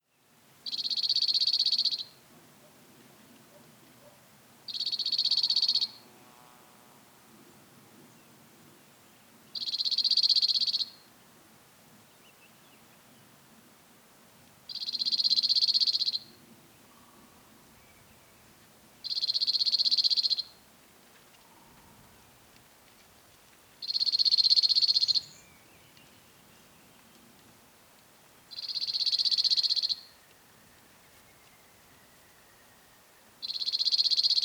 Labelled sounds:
Cirl Bunting (Emberiza cirlus)
- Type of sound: song
- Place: Roussayrolles, Tarn, Occitanie, France
- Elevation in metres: 480
- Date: 2017-03-11 16:00